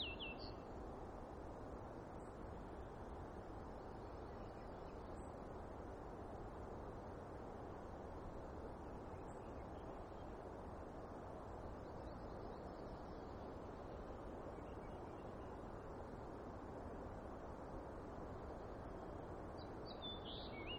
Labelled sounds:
Red Fox Sparrow (Passerella iliaca)
- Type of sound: song